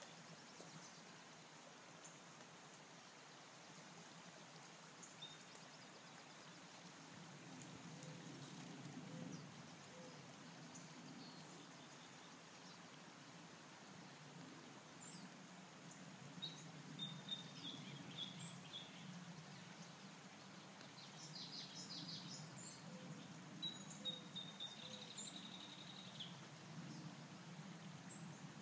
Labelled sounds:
Abert's Towhee (Melozone aberti)
- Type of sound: song